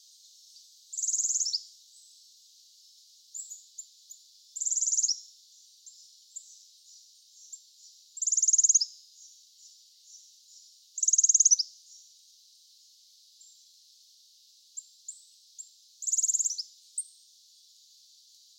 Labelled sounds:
Palawan Tit (Pardaliparus amabilis)
- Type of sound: call
- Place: Forest near Sabang, Puerto Princesa, Palawan, MIMAROPA, Philippines
- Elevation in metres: 90
- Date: 2016-05-10 14:30